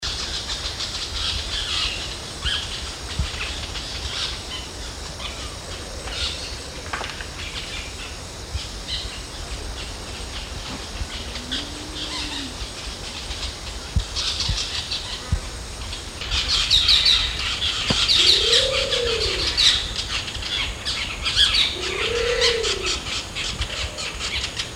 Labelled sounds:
Metallic Starling (Aplonis metallica)
- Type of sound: call
- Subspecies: nitida
- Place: Ranongga, Western Province, Solomon Islands
- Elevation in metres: 150
- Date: 2006-12-15 07:55
- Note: Rolling call probably Ducula pistrinaria. Tape ref. B 679-686, 687-695